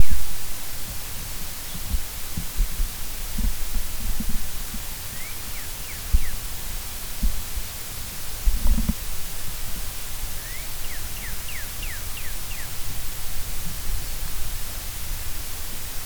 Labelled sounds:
Northern Cardinal (Cardinalis cardinalis)
- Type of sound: song
- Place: Sunset Desk parking lot, Warbler Vista, Balcones Canyonlands National Wildlife Refuge, TX, United States
- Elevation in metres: 391
- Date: 2016-05-29 10:35
- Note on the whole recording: Recording edits: normalized to -1.0 db. Removed narration. Split out individual males into two recordings